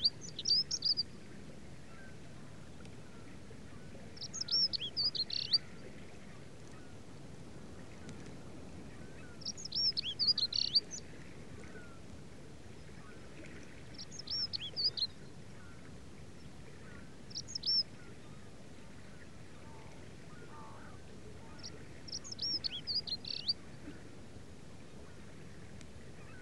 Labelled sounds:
Dunnock (Prunella modularis)
- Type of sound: song